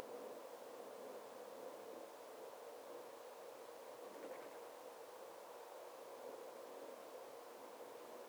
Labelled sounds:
Black-billed Cuckoo (Coccyzus erythropthalmus)
- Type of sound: nocturnal flight call
- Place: Elkins Park, PA, United States
- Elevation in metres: 60
- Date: 2019-05-23 12:03